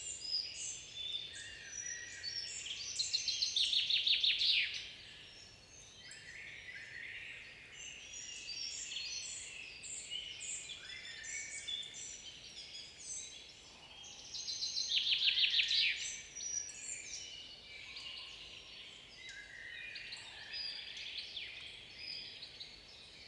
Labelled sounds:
Common Chaffinch (Fringilla coelebs)
- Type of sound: song